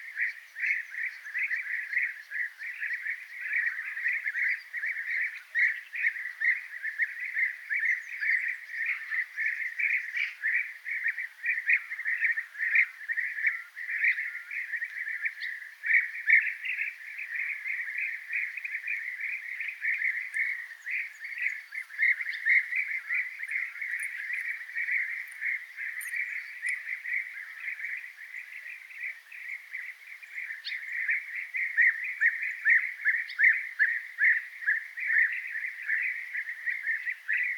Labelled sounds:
European Bee-eater (Merops apiaster)
- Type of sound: flight call